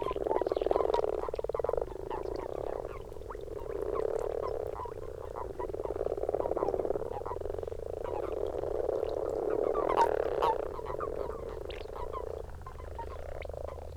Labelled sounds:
Common Frog (Rana temporaria)
- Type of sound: advertisement call